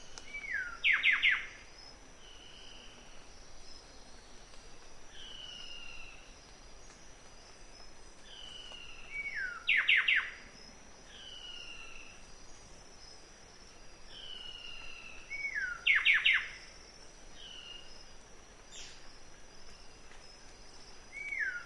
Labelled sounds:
Moustached Wren (Pheugopedius genibarbis)
- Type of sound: song